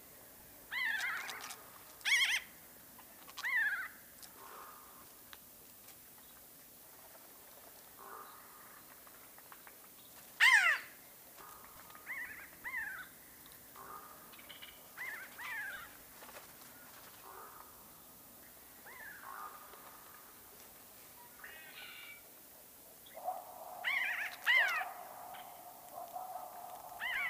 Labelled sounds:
Pinyon Jay (Gymnorhinus cyanocephalus)
- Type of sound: call